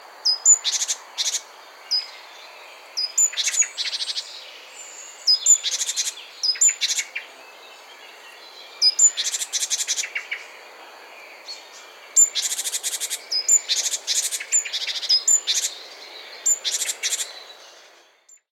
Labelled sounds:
Great Tit (Parus major)
- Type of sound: call
- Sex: male
- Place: Cudrefin, Broye-Vully, Vaud, Switzerland
- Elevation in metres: 440
- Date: 2018-05-26 19:45
- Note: same ind. as XC417075